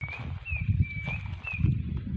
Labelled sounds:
Klaas's Cuckoo (Chrysococcyx klaas)
- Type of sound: song
- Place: Loitokitok forest near the outward bound school, Kenya
- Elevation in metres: 1800
- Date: 2020-11-06 15:24